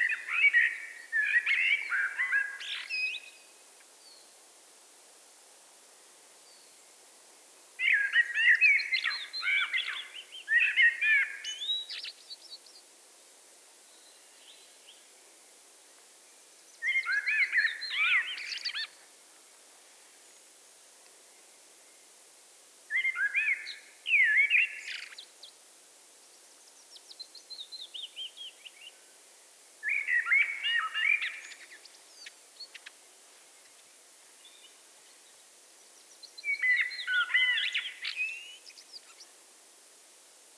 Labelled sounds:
Common Blackbird (Turdus merula)
- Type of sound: song